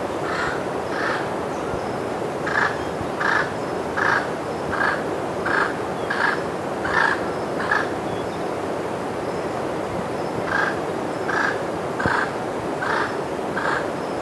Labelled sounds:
Yellow-browed Toucanet (Aulacorhynchus huallagae)
- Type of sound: song